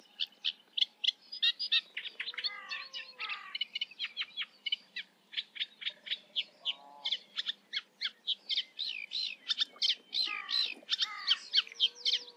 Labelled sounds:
Eurasian Reed Warbler (Acrocephalus scirpaceus)
- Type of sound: song
- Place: Oder-Spree (near Storkow (Mark)), Brandenburg, Germany
- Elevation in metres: 40
- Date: 2020-05-26 05:27